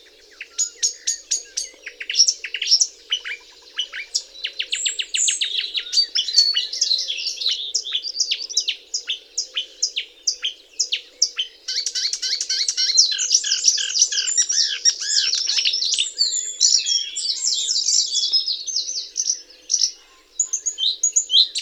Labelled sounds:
Marsh Warbler (Acrocephalus palustris)
- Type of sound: song